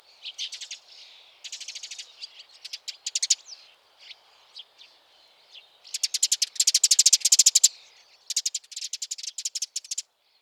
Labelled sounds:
Eurasian Tree Sparrow (Passer montanus)
- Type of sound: call
- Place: Wartburgkreis (near Werra-Suhl-Tal), Kassel, Thüringen, Germany
- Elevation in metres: 220
- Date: 2022-06-01 08:00